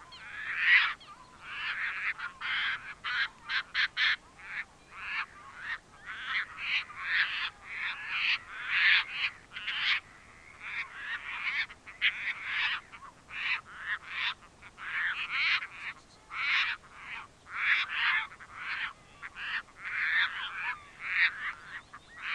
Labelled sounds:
Caspian Tern (Hydroprogne caspia)
- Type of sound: call